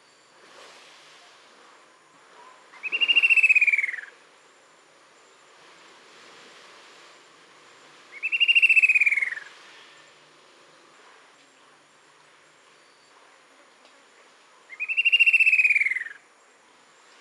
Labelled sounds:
Yellow-billed Kingfisher (Syma torotoro)
- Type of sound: call